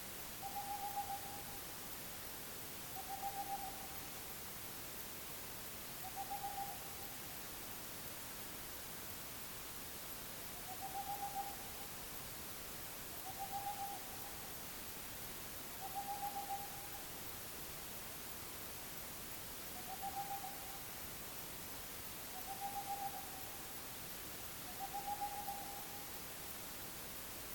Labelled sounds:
Boreal Owl (Aegolius funereus)
- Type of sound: song